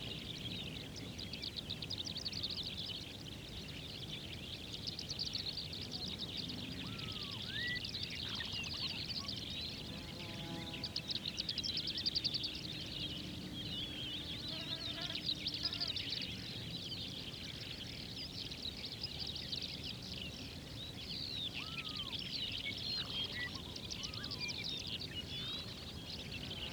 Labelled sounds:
Black-bellied Sandgrouse (Pterocles orientalis)
- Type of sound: flight call